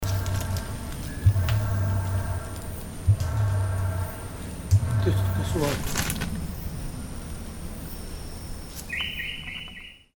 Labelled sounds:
Northern Cassowary (Casuarius unappendiculatus)
- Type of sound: call
- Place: Wario-Wogamush Plains, East Sepik Province, Papua New Guinea
- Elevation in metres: 45
- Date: 2011-03-01 12:15
- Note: There were five notes in this sequence; the first and part of the second are missing. Best heard through headphones. Mixed swamp forest